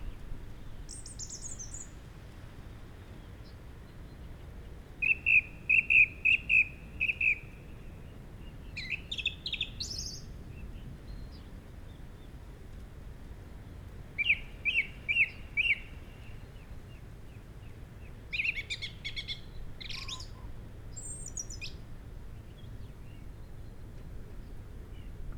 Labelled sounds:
Song Thrush (Turdus philomelos)
- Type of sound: song